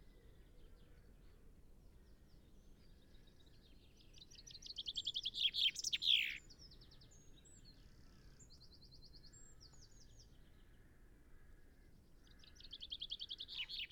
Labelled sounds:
Common Chaffinch (Fringilla coelebs)